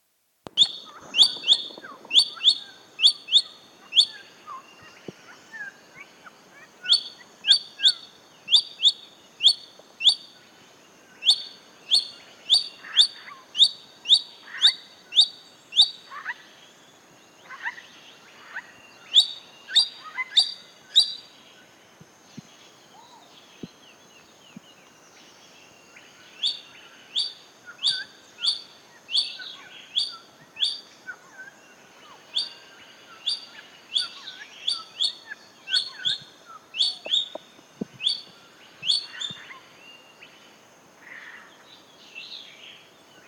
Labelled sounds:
Variable Goshawk (Accipiter hiogaster)
- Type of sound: call
- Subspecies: sylvestris
- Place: Mausambi - near Maurole, Kabupaten Ende, Nusa Tenggara Timur, Indonesia
- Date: 1998-09-03
- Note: Some treatments maintain "Tenggara Goshawk" as monotypic species based on size. (more genetic, vocal and morphological research required). [p.174, Birds of the Indonesian archipelago]